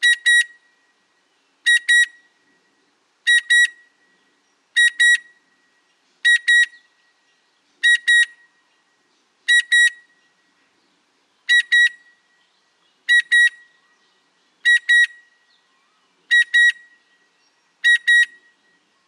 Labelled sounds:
Chestnut-winged Cuckoo (Clamator coromandus)